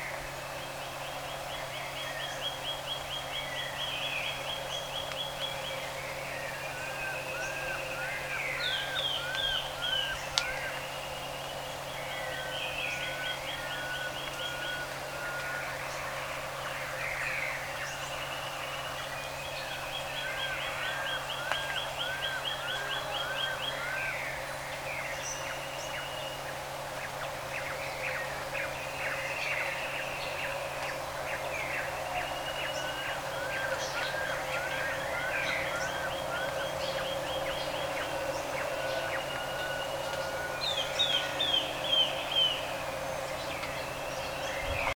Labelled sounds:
Dusky-capped Woodcreeper (Lepidocolaptes fuscicapillus)
- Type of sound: song